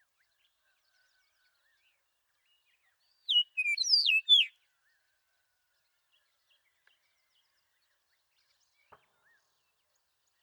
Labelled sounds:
Eastern Meadowlark (Sturnella magna)
- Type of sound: song